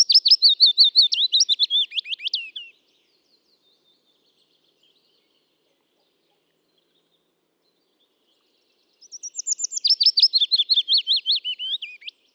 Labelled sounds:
Willow Warbler (Phylloscopus trochilus)
- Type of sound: song